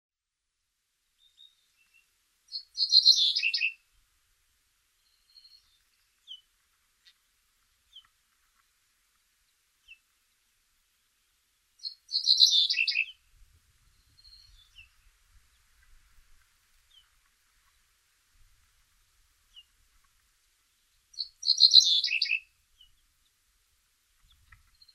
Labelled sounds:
Cinereous Bunting (Emberiza cineracea)
- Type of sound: song
- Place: Ipsilou Monastery, Greece
- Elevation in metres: 320
- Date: 2017-05-22 12:38